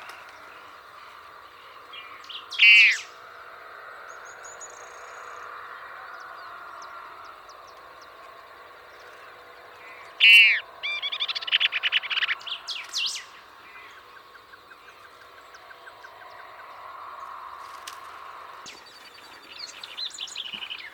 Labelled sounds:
Suiriri Flycatcher (Suiriri suiriri)